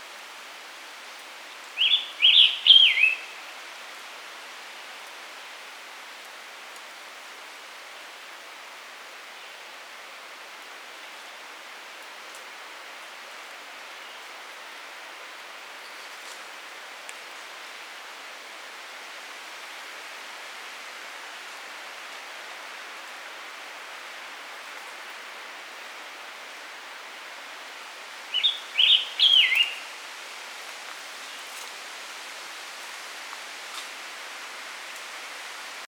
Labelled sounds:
Scarlet Tanager (Piranga olivacea)
- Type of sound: song